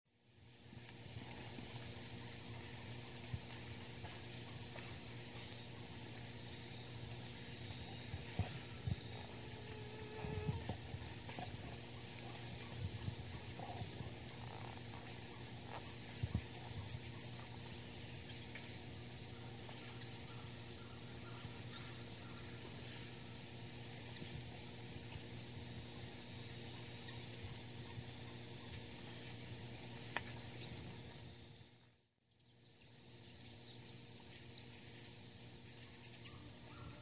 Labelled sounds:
White-bellied Dacnis (Dacnis albiventris)
- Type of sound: call, song
- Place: Loreto: 3 km SE of Jeberos, Peru
- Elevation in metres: 165